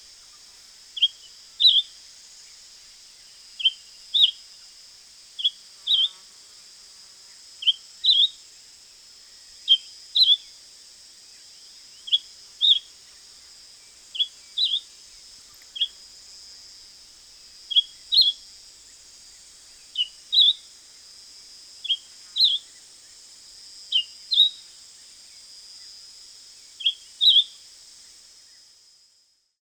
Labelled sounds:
Familiar Chat (Oenanthe familiaris)
- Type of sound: song